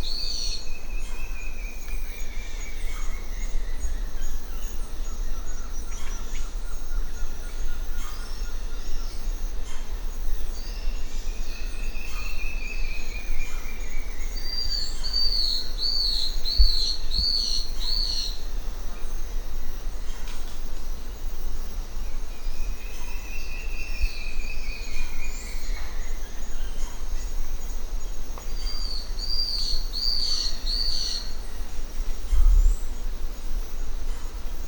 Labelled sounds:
Scaled Antbird (Drymophila squamata)
- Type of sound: song